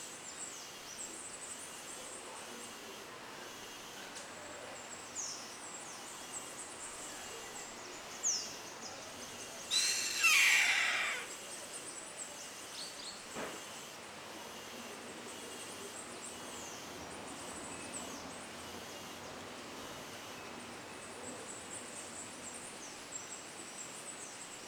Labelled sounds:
Yellow-headed Caracara (Milvago chimachima)
- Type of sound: call